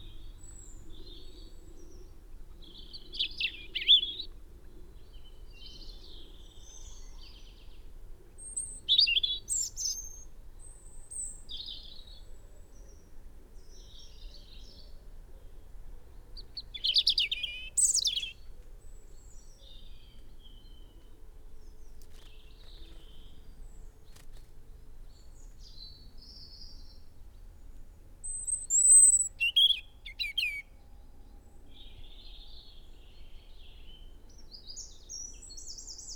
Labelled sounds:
European Robin (Erithacus rubecula)
- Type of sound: song